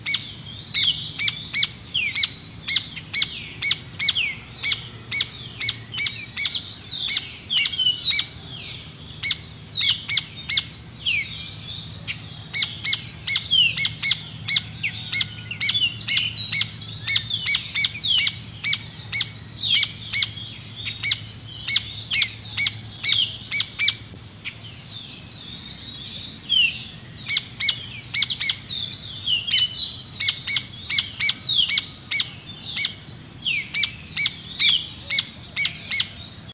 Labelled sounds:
Rufous Hornero (Furnarius rufus)
- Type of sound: alarm call